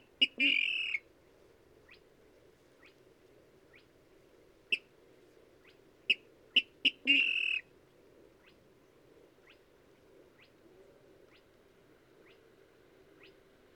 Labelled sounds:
Water Rail (Rallus aquaticus)
- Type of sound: song